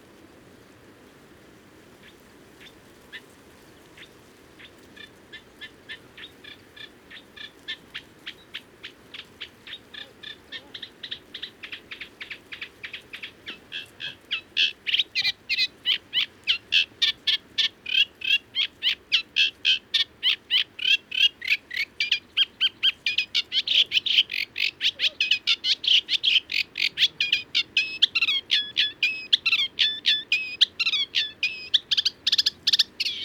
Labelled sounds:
Eurasian Reed Warbler (Acrocephalus scirpaceus)
- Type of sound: song